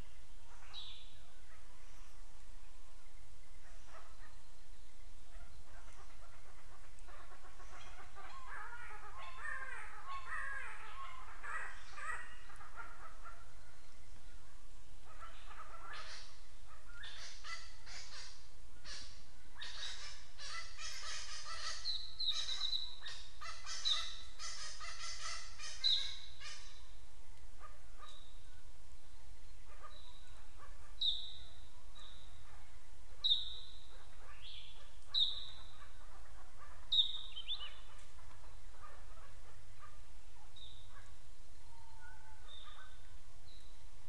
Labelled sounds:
Grey-crowned Babbler (Pomatostomus temporalis)
- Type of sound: song